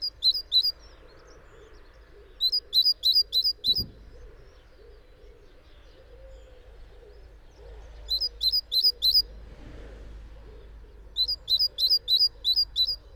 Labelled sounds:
Great Tit (Parus major)
- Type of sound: call